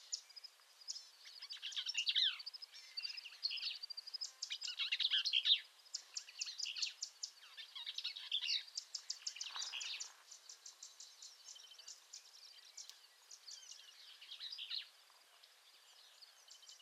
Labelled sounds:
Bell's Vireo (Vireo bellii)
- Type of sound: song